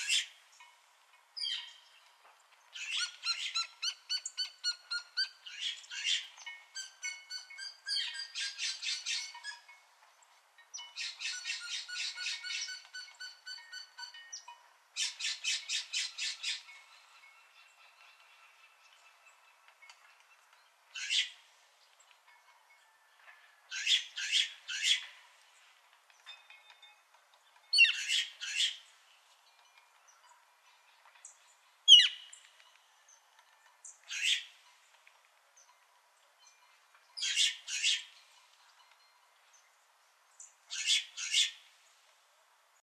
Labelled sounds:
California Scrub Jay (Aphelocoma californica)
- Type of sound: call